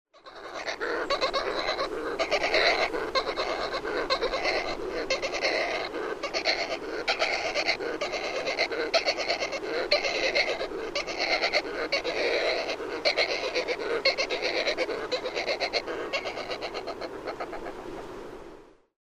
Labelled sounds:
Short-tailed Shearwater (Ardenna tenuirostris)
- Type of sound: song
- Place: The Neck Rookery, Bruny, Tasmania, Australia
- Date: 2023-10-30 17:00